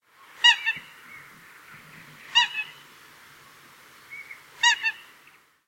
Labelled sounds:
Eurasian Coot (Fulica atra)
- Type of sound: call
- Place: Gmina Goniądz (near Goniądz), moniecki, podlaskie, Poland
- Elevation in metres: 110
- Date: 2011-05-25 07:00